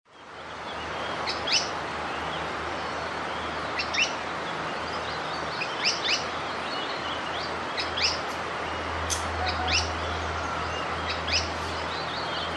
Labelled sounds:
Azara's Spinetail (Synallaxis azarae)
- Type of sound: song
- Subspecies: media
- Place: Finca El Cristal, Cajanuma, Loja, Ecuador
- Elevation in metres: 2000
- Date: 2017-05-18 09:00